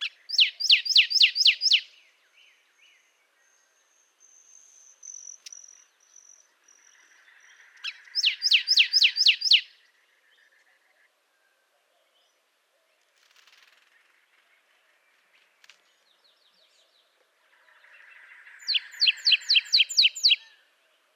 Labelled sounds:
Canyon Towhee (Melozone fusca)
- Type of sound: song